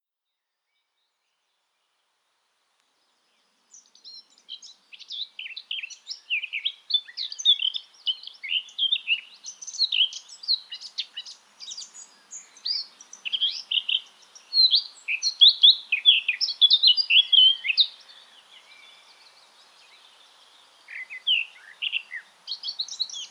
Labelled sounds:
Eurasian Blackcap (Sylvia atricapilla)
- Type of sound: song
- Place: Soest, Soest, Utrecht, Netherlands
- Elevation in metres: 10
- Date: 2019-05-09 08:02